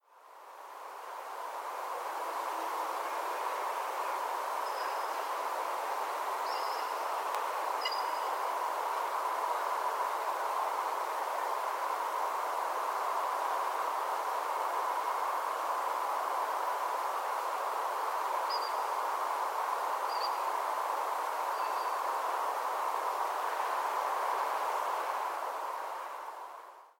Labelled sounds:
Eurasian Coot (Fulica atra)
- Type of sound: nocturnal flight call
- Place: Stockholm, Stockholm Municipality, Stockholms län, Sweden
- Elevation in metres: 40
- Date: 2021-03-27 04:00
- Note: High metallic call